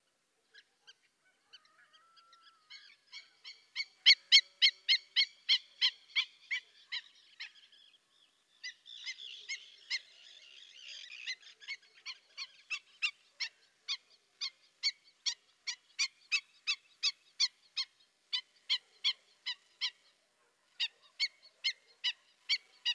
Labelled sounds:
Common Tern (Sterna hirundo)
- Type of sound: call, flight call
- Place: Zhangjiakou, Hebei, China
- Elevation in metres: 1400
- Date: 2023-07-31 06:03